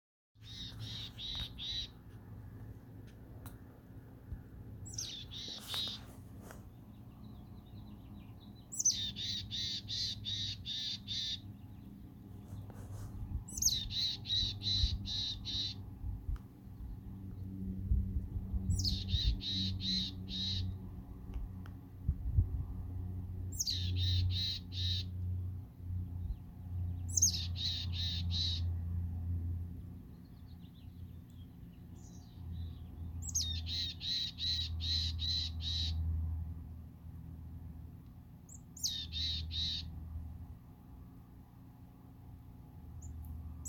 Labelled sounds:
Mountain Chickadee (Poecile gambeli)
- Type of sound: call
- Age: adult
- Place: Santa Fe, Santa Fe County, New Mexico, United States
- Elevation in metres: 2000
- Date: 2021-04-07 16:11
- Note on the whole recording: Recording not modified. There is some wind noise. Bird was in sheltered, shrubby, leafless vegetation, near ground level, with a small trickle of water nearby. Location was at the bottom of a narrow drainage approx. 2.5m deep. Clear weather, approx 20 C, windy